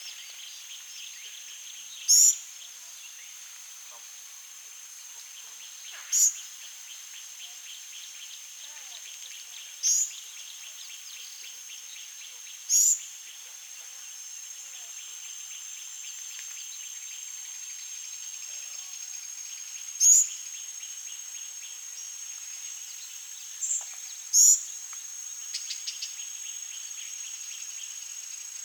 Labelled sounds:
Yellow-eyed Black Flycatcher (Melaenornis ardesiacus)
- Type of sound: call
- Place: Bufumbira (near Kisoro), Kisoro, Western Region, Uganda
- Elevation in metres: 1900
- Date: 2018-07-14 00:00